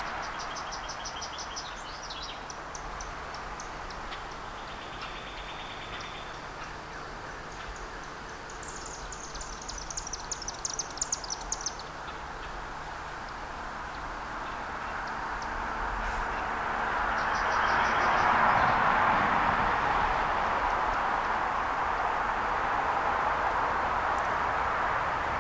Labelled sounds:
Chimney Swift (Chaetura pelagica)
- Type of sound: flight call